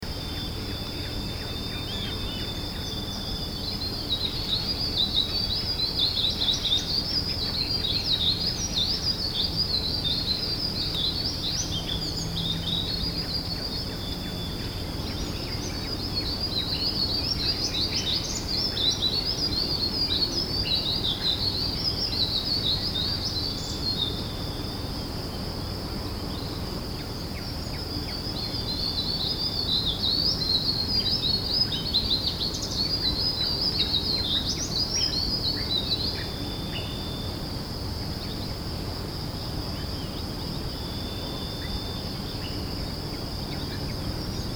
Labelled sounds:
Verditer Flycatcher (Eumyias thalassinus)
- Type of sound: aberrant, song
- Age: adult
- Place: Gombak District (near Ampang Jaya), Selangor, Malaysia
- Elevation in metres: 150
- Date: 2020-04-29 07:00
- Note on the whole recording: Shortened intervals between vocalizations